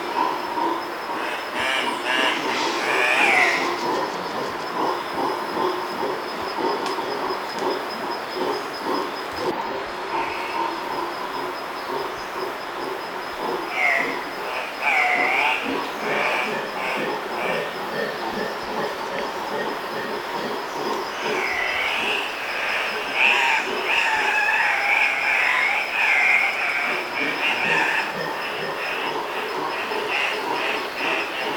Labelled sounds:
Andean Cock-of-the-rock (Rupicola peruvianus)